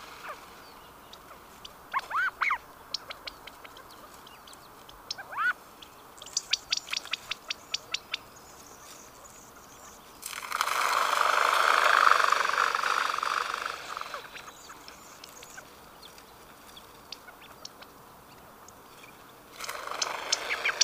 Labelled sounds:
California Quail (Callipepla californica)